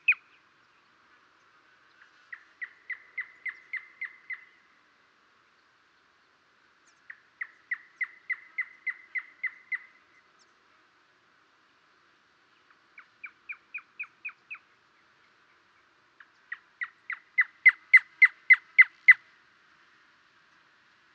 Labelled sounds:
Sandy Gallito (Teledromas fuscus)
- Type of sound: song